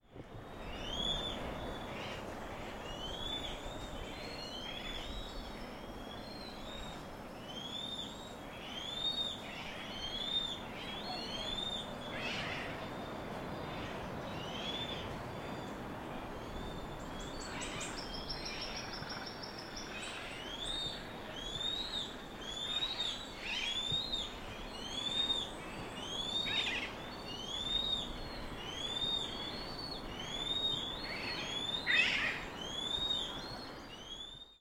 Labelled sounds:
Lesser Noddy (Anous tenuirostris)
- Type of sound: call
- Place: S shore Aride Is., Seychelles
- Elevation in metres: 20
- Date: 2019-10-23 12:00
- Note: Wailing calls of Lesser Noddy colony on tree on hill on trail above beach at Aride. Also snatch of song from Seychelles Fody at 0:16 and what are probably cackling sounds of White Terns